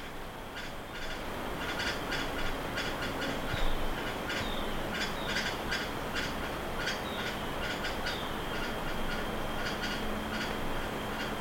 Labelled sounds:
Gorgeted Wood Quail (Odontophorus strophium)
- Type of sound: call